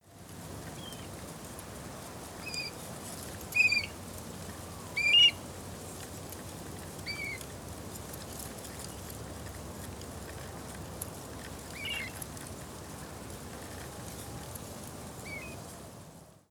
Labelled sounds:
European Golden Plover (Pluvialis apricaria)
- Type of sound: nocturnal flight call
- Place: Göksu deltası, Silifke, Mersin, Turkey
- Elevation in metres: 0
- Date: 2020-12-22 06:45